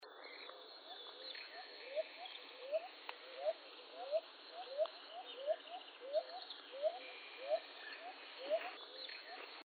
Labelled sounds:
Plain-breasted Ground Dove (Columbina minuta)
- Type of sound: call, song
- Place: Finca El Progreso - Vd El Danubio; Solano, Caquetá, Colombia
- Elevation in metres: 200
- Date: 2020-12-09 07:00